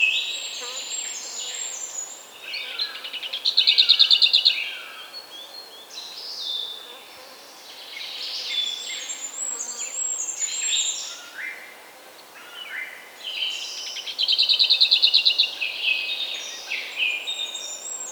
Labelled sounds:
Lesser Whitethroat (Curruca curruca)
- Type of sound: song